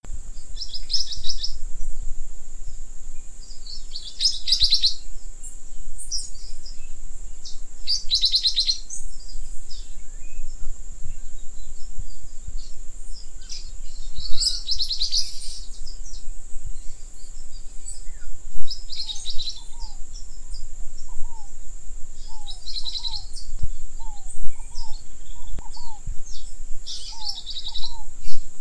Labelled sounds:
Cobalt-rumped Parrotlet (Forpus xanthopterygius)
- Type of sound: song
- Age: adult
- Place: Santa Rita do Novo Destino, Goiás, Chácara Jayrson, Brazil
- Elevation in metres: 500
- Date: 2021-01-07 8:53